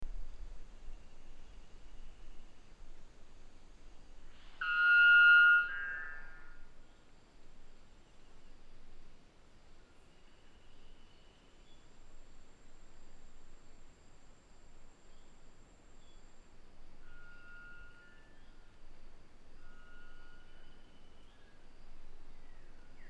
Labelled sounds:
White Bellbird (Procnias albus)
- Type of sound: song
- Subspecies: wallacei
- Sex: male
- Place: Parauapebas, Pará, Brazil
- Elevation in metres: 420
- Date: 2014-07-18 11:41